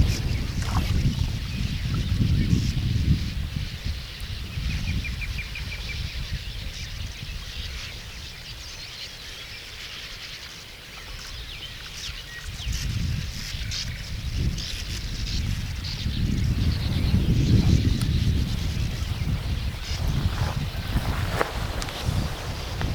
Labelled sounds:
Sand Martin (Riparia riparia)